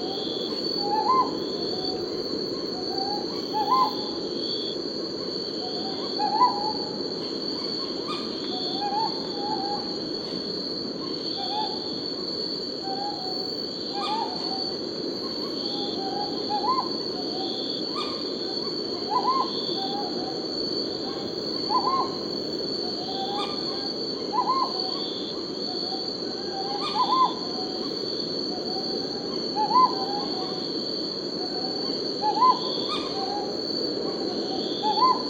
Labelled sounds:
Ryukyu Scops Owl (Otus elegans)